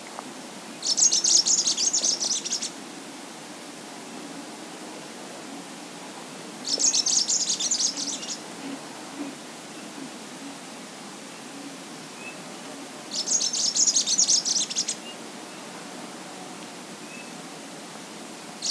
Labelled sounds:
Grey-bellied Flowerpiercer (Diglossa carbonaria)
- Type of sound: song